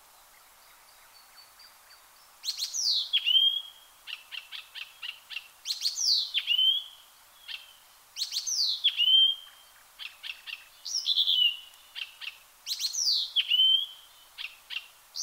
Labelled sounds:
Blyth's Reed Warbler (Acrocephalus dumetorum)